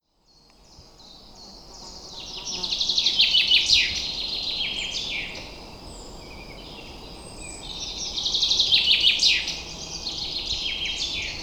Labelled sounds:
Common Chaffinch (Fringilla coelebs)
- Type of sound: song
- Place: San Giovanni in Fiore, Province of Cosenza, Calabria, Italy
- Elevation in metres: 1600
- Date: 2023-06-28 10:51